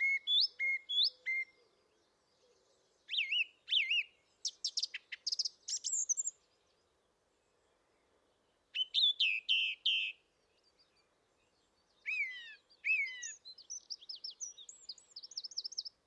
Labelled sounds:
Song Thrush (Turdus philomelos)